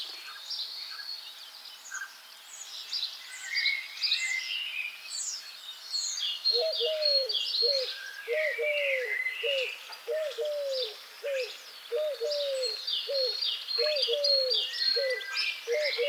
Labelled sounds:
Eurasian Collared Dove (Streptopelia decaocto)
- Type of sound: song